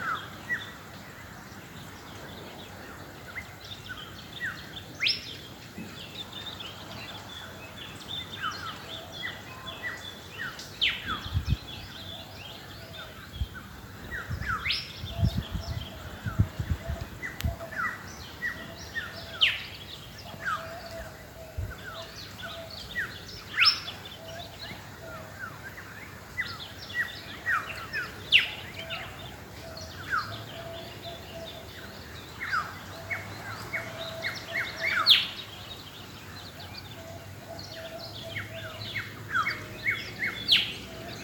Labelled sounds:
Mangrove Golden Whistler (Pachycephala melanura)
- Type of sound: dawn song